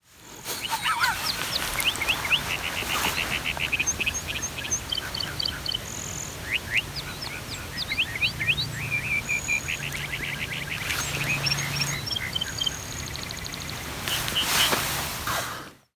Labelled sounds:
Lark Bunting (Calamospiza melanocorys)
- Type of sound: song
- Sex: male
- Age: adult
- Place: CR 47, Weld County, Colorado, United States
- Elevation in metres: 1600
- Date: 2021-07-11 9:05
- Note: natural vocalization from male larking in prairie